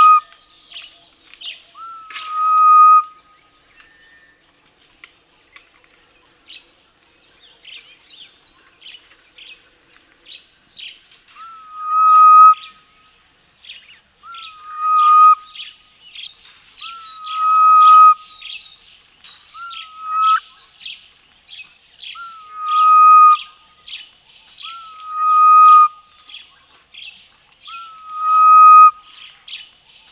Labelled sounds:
Grey-headed Bushshrike (Malaconotus blanchoti)
- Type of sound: song